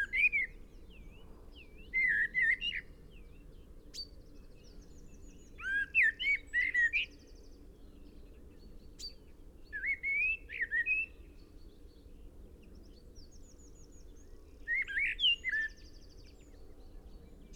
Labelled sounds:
Common Blackbird (Turdus merula)
- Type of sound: song